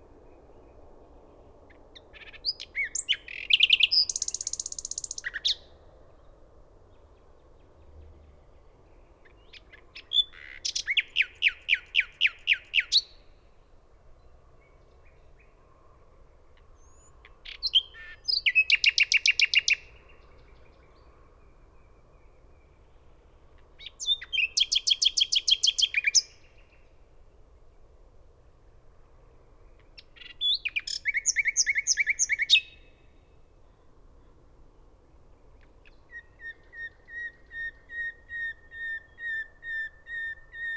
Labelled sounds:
Common Nightingale (Luscinia megarhynchos)
- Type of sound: song